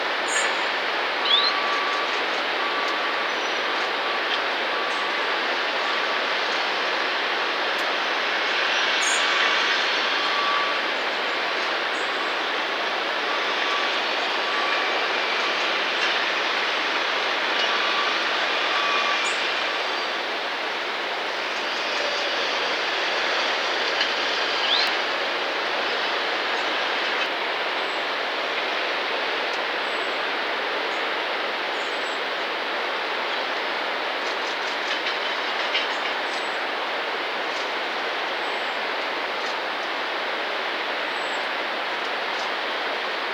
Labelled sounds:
Common Rosefinch (Carpodacus erythrinus)
- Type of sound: call
- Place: Île-de-Sein, Finistère, Bretagne, France
- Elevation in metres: 0
- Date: 2021-10-01 09:00